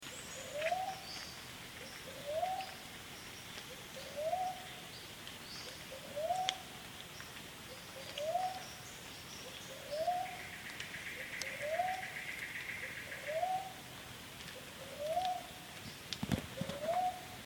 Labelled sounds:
Brown Cuckoo-Dove (Macropygia phasianella)
- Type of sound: call
- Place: Dorrigo National Park, Australia
- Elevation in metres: 740
- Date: 2012-01-18 07:53